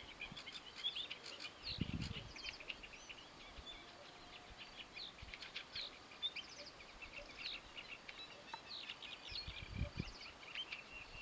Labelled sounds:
Bluethroat (Luscinia svecica)